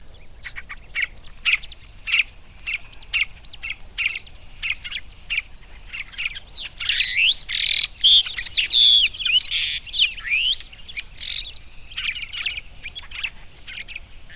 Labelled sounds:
Yellow-rumped Marshbird (Pseudoleistes guirahuro)